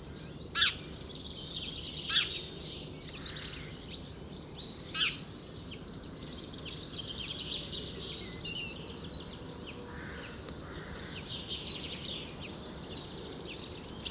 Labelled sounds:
House Sparrow (Passer domesticus)